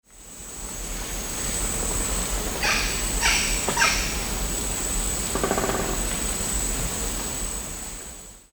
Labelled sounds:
Guayaquil Woodpecker (Campephilus gayaquilensis)
- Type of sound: call
- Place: Esmeraldas: Guadual, Río Cayapas, Ecuador
- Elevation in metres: 60
- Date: 1998-08-20